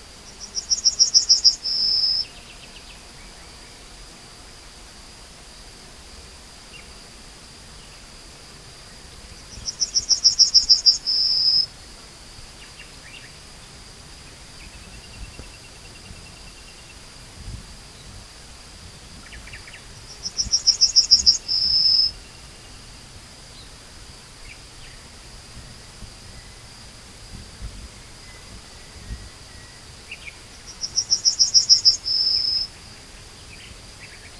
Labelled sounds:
Yellowhammer (Emberiza citrinella)
- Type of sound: song